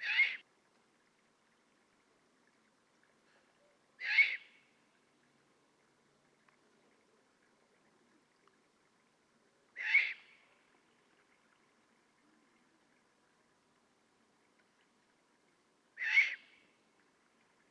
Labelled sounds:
Eurasian Eagle-Owl (Bubo bubo)
- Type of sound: begging call